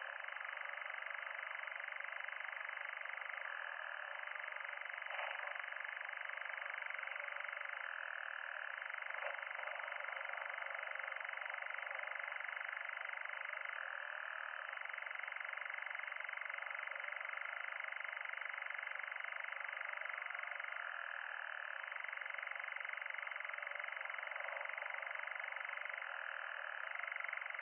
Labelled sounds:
European Nightjar (Caprimulgus europaeus)
- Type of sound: song